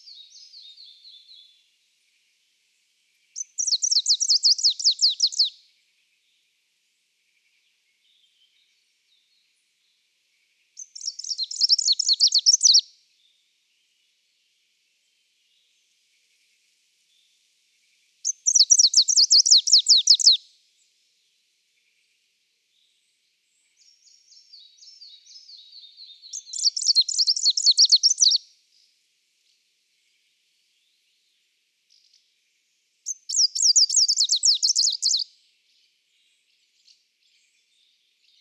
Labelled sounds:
Greenish Warbler (Phylloscopus trochiloides)
- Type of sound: song